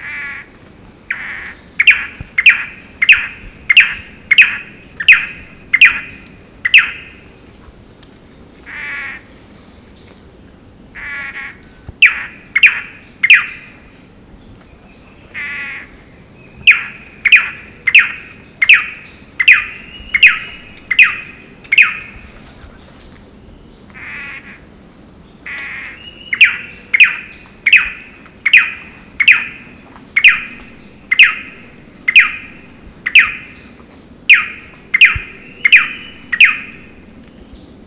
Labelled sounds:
Blue Manakin (Chiroxiphia caudata)
- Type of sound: call